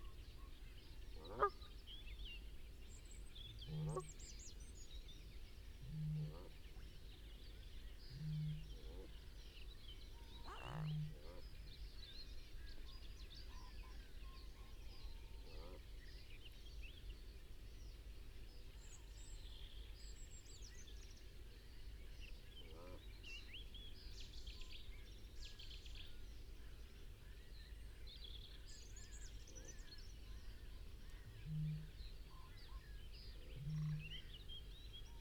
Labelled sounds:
Mute Swan (Cygnus olor)
- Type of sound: call